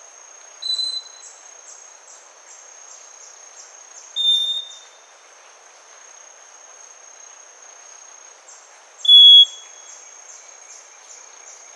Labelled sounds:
Southern Nightingale-Wren (Microcerculus marginatus)
- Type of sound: song